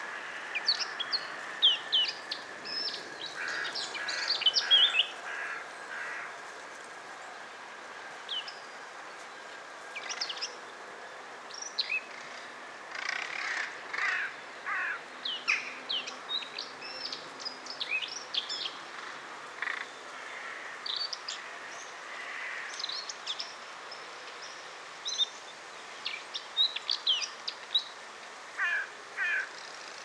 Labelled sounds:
Eurasian Blackcap (Sylvia atricapilla)
- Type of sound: subsong
- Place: Grande-Rivière Château, Jura, Bourgogne-Franche-Comté, France
- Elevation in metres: 900
- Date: 2021-04-02 07:30